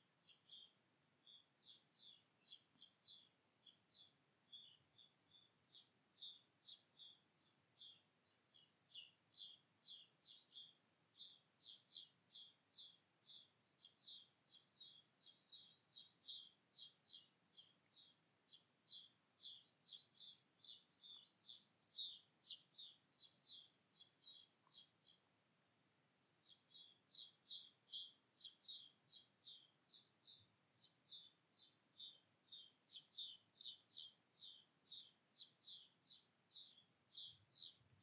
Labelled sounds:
Grey-crowned Rosy Finch (Leucosticte tephrocotis)
- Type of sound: call